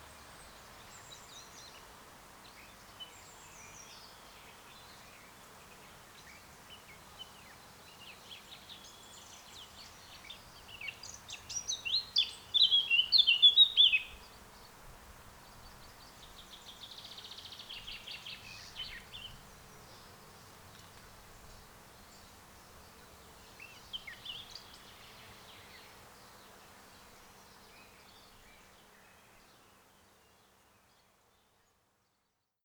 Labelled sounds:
Eurasian Blackcap (Sylvia atricapilla)